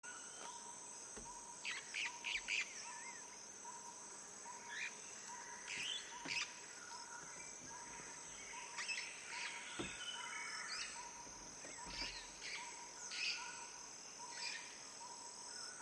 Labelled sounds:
Red-fronted Parrot (Poicephalus gulielmi)
- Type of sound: call
- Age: adult
- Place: Quitende, Quitexe, Uíge Province, Angola
- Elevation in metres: 650
- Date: 2019-09-29 09:00